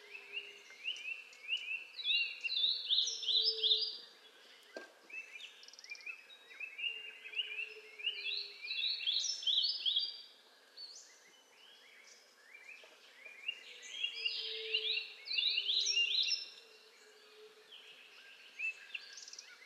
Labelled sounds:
Red-breasted Chat (Granatellus venustus)
- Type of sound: song